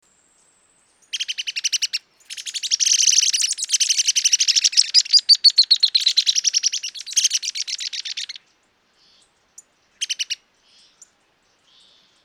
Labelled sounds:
Light-crowned Spinetail (Cranioleuca albiceps)
- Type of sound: song
- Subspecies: discolor
- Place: Siberia, Santa Cruz, Bolivia
- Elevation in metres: 2600
- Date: 2013-08-18 08:00